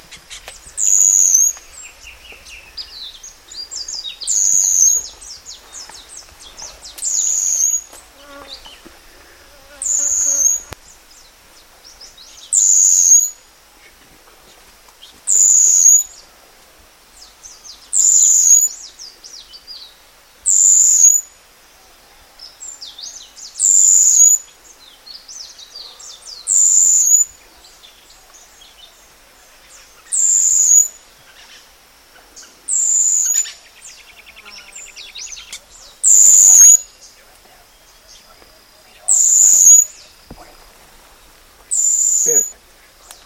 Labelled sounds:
Long-tailed Bush Warbler (Locustella caudata)
- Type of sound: song
- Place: Mount Kitanglad, Mindanao, Philippines
- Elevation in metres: 2500
- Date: 2015-01-20 09:30